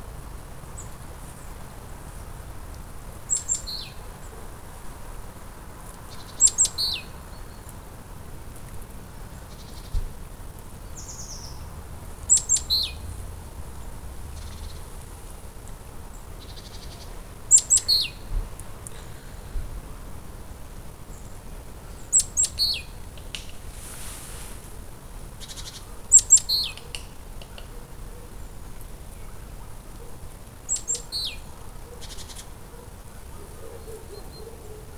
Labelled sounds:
Great Tit (Parus major)
- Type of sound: call